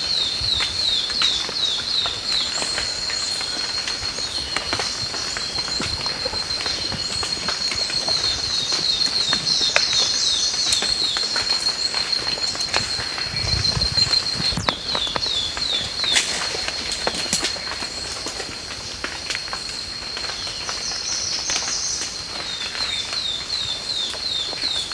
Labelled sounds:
Plain-winged Antwren (Myrmotherula behni)